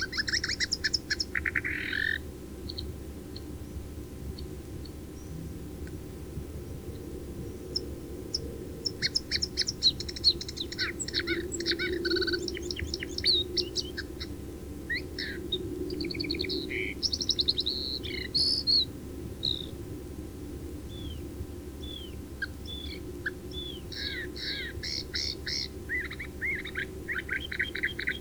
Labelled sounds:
Marsh Warbler (Acrocephalus palustris)